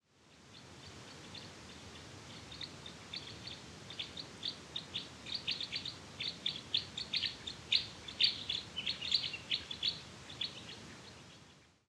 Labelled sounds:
Red Crossbill (Loxia curvirostra)
- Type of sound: flight call
- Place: Degersjön, Umeå Municipality, Västerbottens län, Sweden
- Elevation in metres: 50
- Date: 2024-03-08 12:00
- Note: SNR 35dB (ISO/ITU), Call type N4/C